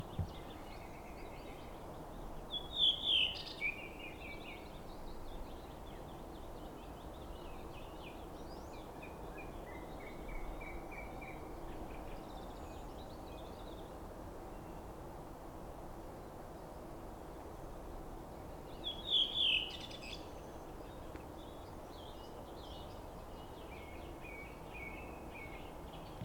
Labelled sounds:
Redwing (Turdus iliacus)
- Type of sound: song
- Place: Aghaidh Mhòr, Na Gàidhealtachd, Scotland, United Kingdom
- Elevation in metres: 220
- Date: 2018-05-27 22:00